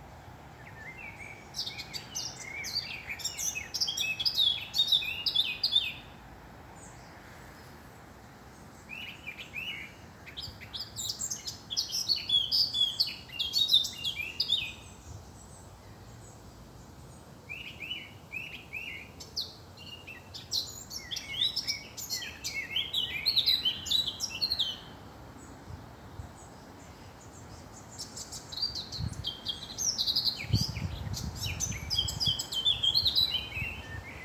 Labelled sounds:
Eurasian Blackcap (Sylvia atricapilla)
- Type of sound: dawn song